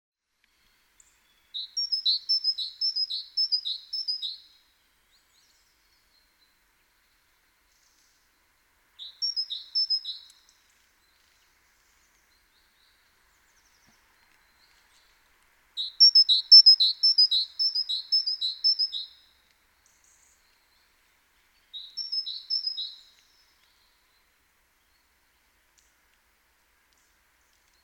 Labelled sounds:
Great Tit (Parus major)
- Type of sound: song
- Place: Lier, Antwerp, Flanders, Belgium
- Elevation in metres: 20
- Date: 2021-01-23 10:00